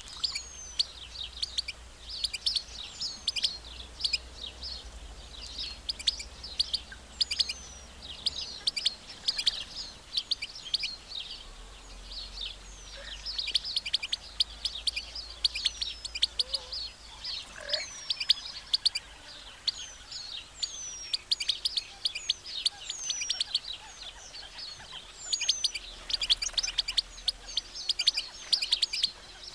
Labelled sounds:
European Goldfinch (Carduelis carduelis)
- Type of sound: call